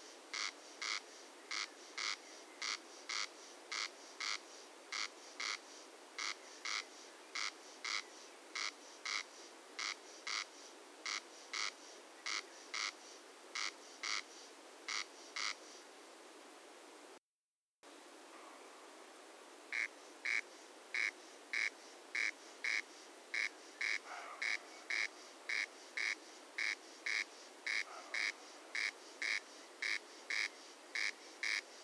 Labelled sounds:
Corn Crake (Crex crex)
- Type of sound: song